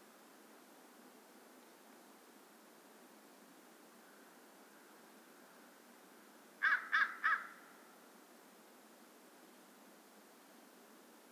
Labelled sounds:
Great Horned Owl (Bubo virginianus)